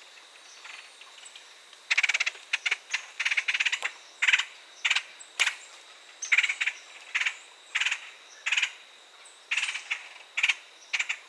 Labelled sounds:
Red-headed Woodpecker (Melanerpes erythrocephalus)
- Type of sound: call